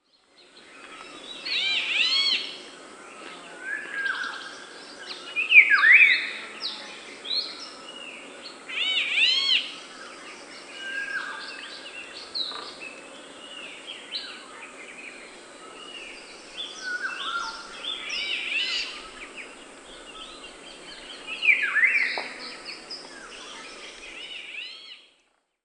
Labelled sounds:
Maroon Oriole (Oriolus traillii)
- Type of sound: call, song
- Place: Doi Pha Hom Pok, Thailand
- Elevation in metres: 1200
- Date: 2016-03-04 09:30